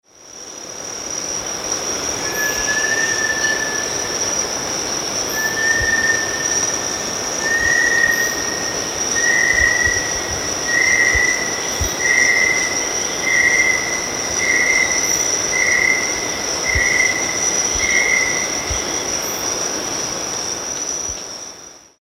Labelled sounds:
Little Tinamou (Crypturellus soui)
- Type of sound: song
- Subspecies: harterti
- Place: Pichincha: Río Guaycuyacu, Ecuador
- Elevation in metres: 600
- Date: 2002-07-25 5:57